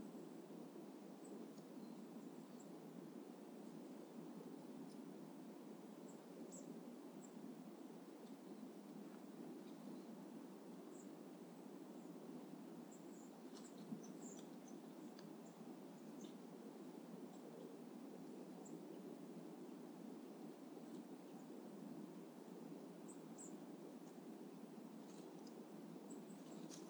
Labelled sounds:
Marsh Tit (Poecile palustris)
- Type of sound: call